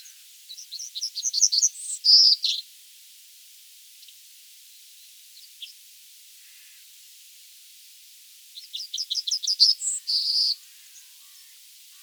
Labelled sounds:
Yellowhammer (Emberiza citrinella)